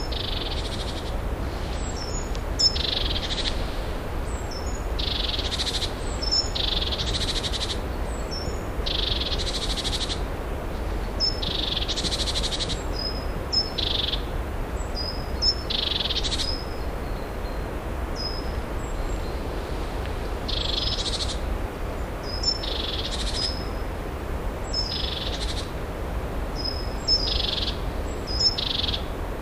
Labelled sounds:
Great Tit (Parus major)